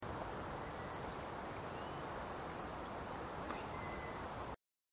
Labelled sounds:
Wallcreeper (Tichodroma muraria)
- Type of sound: song
- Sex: male
- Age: adult
- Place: Chamrousse, Isère, Auvergne-Rhône-Alpes, France
- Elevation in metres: 2000
- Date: 2019-10-22 15:30